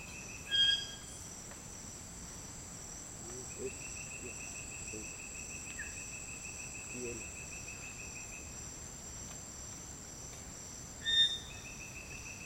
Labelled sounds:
White-bellied Parrot (Pionites leucogaster)
- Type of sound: call
- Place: Feijó, Acre - Gleba Afluente, Brazil
- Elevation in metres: 220
- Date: 2017-08-13 10:24
- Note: This bird was in the canopy of terra firme forest